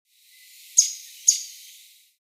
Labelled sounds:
Wedge-billed Woodcreeper (Glyphorynchus spirurus)
- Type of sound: call
- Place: Finca Hartmann, Santa Clara, Chiriqui province, Panama
- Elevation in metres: 1500
- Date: 2005-07-15